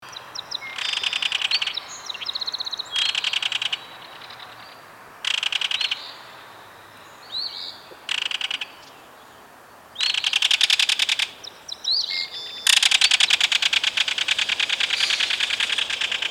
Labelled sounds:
Belted Kingfisher (Megaceryle alcyon)
- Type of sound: call
- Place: Lake Bemidji State Park, Beltrami, Minnesota, United States
- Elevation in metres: 420
- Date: 2013-05-06 10:36
- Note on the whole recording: Some calls in flight, some while perched. Flying over open water in creek mouth, but the lake is still frozen over. Recorded with Sennheiser ME66